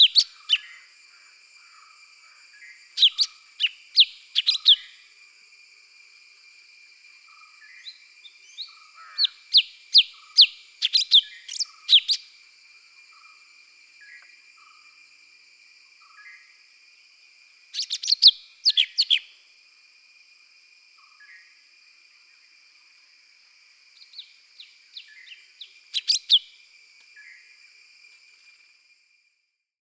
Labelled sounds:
Golden-fronted Leafbird (Chloropsis aurifrons)
- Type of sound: song